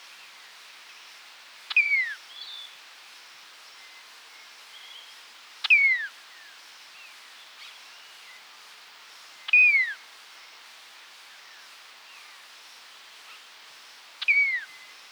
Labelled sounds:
Large Elaenia (Elaenia spectabilis)
- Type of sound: call